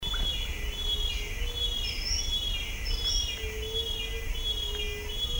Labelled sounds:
Ochre-lored Flatbill (Tolmomyias flaviventris)
- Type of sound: song
- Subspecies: aurulentus
- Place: Reserva Los Besotes_Vereda Los Besotes (Cerro Los Besotes), municipio Valledupar, Cesar, Colombia
- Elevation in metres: 470
- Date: 2001-05-23 12:00